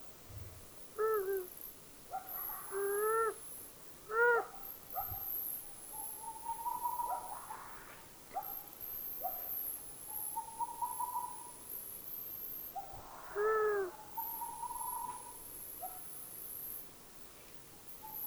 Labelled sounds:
Flammulated Owl (Psiloscops flammeolus)
- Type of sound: song